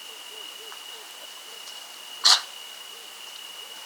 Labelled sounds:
Griffon Vulture (Gyps fulvus)
- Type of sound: call
- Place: Parque Nacional de Monfragüe (near Torrejón el Rubio), Cáceres, Extremadura, Spain
- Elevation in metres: 260
- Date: 2018-07-01 07:00